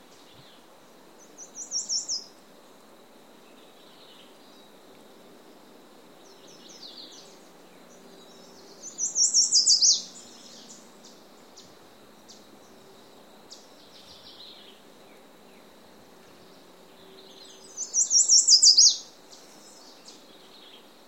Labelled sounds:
American Yellow Warbler (Setophaga aestiva)
- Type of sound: song
- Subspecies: sonorana
- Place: Hassayampa River Preserve, Maricopa, Arizona, United States
- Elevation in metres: 600
- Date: 2013-04-07 10:50
- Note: Singing from canopy of open cottonwood forest